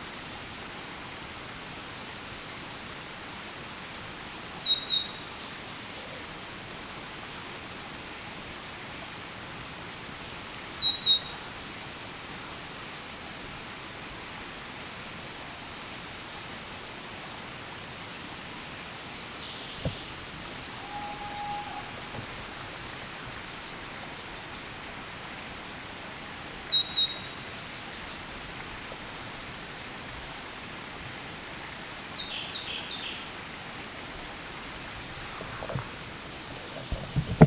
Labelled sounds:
Large-billed Leaf Warbler (Phylloscopus magnirostris)
- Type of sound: song